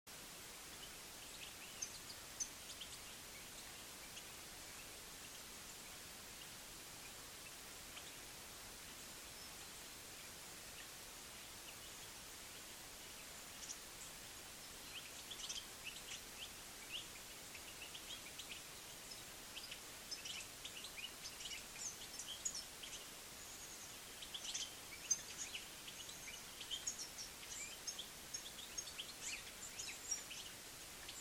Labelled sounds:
European Goldfinch (Carduelis carduelis)
- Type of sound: call, subsong
- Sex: male
- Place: cortijo los quejigares, sierra de las nieves, málaga, andalucía, Spain
- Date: 2016-02-02